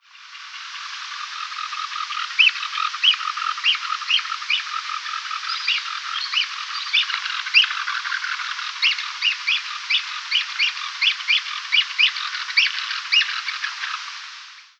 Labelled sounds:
Straight-billed Earthcreeper (Ochetorhynchus ruficaudus)
- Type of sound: begging call, call, duet, song
- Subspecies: ruficaudus
- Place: Minas de Paramillos, Villavicencio, Mendoza, Argentina
- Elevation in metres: 2800
- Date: 2018-10-15 12:00
- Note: Duets. Low frecuencies and high frecuencies